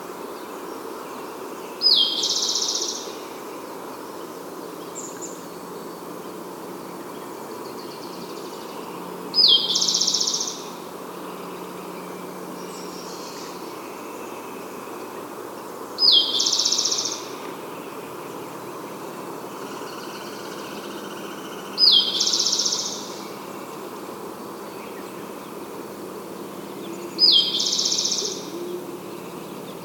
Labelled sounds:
Spotted Towhee (Pipilo maculatus)
- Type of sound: song
- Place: Olympia, Thurston County, Washington, United States
- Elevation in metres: 20
- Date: 2019-05-01 07:25